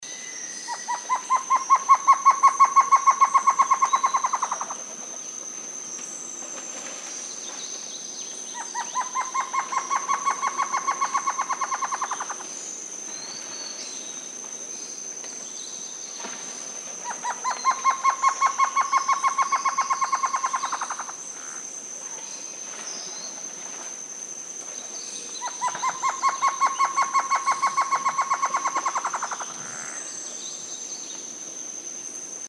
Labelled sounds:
Great Antshrike (Taraba major)
- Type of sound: song
- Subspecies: transandeanus
- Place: Rio Palenque, Patricia Pilar, Pichincha, Ecuador
- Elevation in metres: 250
- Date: 2001-07-30 08:00